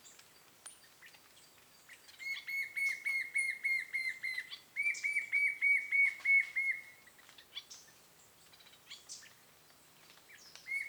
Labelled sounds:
White-shouldered Fire-eye (Pyriglena leucoptera)